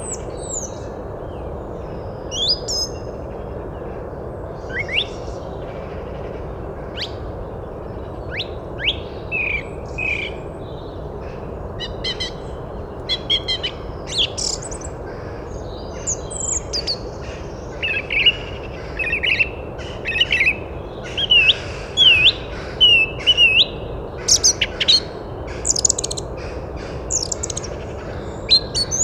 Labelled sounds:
Song Thrush (Turdus philomelos)